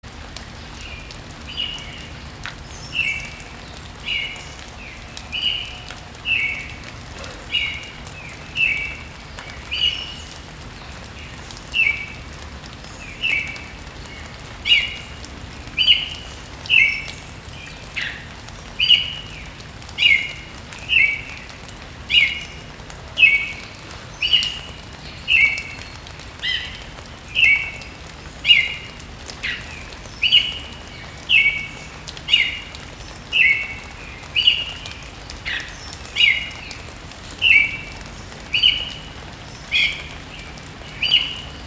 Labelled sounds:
Red-legged Thrush (Turdus plumbeus)
- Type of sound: song
- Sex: male
- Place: Puerto Plata, Dominican Republic
- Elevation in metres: 60
- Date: 2015-01-20 07:30